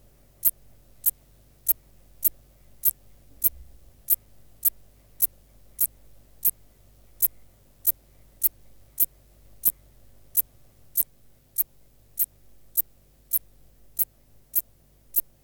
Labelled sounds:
Cyclades Marbled Bush-cricket (Eupholidoptera kykladica)
- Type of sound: calling song